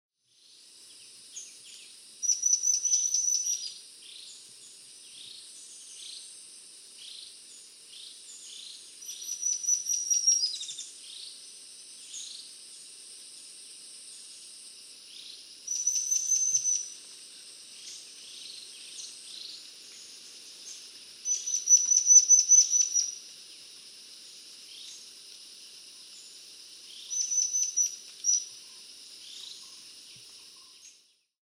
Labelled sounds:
Long-tailed Sibia (Heterophasia picaoides)
- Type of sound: call
- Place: Old road area. Fraser's Hill (Bukit Fraser), Pahang, Malaysia
- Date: 2014-05-26 17:00